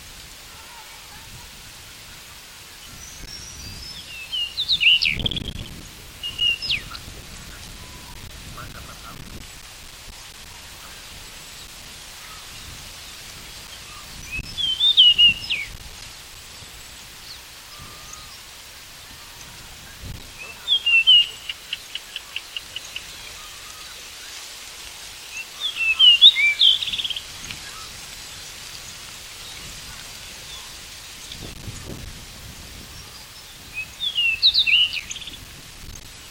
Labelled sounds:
Pied Bush Chat (Saxicola caprata)
- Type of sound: song